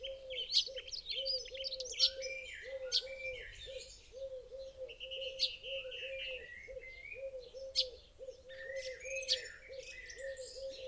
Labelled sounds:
Eurasian Tree Sparrow (Passer montanus)